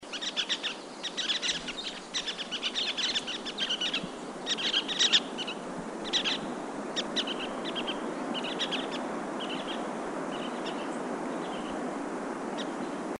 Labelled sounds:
Andean Parakeet (Bolborhynchus orbygnesius)
- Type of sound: flight call
- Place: Tariquia, Los Pinos, Tarija, Bolivia
- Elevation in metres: 2600
- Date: 2005-01-21 8:00